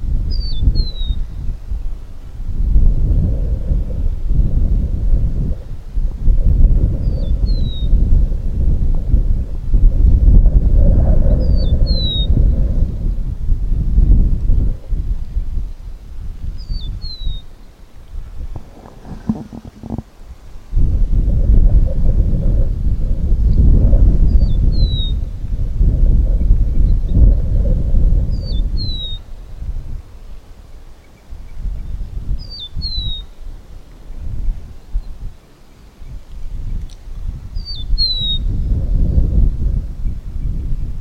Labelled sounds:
Rufous-naped Lark (Mirafra africana)
- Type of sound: call